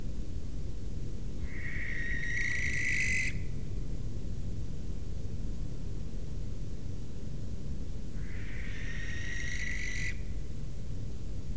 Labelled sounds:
Western Barn Owl (Tyto alba)
- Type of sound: flight call, nocturnal flight call
- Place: Great Britain (near Hunmanby), North Yorkshire, England, United Kingdom
- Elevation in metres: 60
- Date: 2021-03-08 01:06